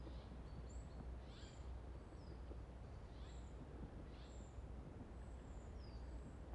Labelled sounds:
Brambling (Fringilla montifringilla)
- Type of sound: call
- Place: Lypa, Dolyns'kyi district, Ivano-Frankivsk Oblast, Ukraine
- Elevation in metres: 1000
- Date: 2022-11-12 12:30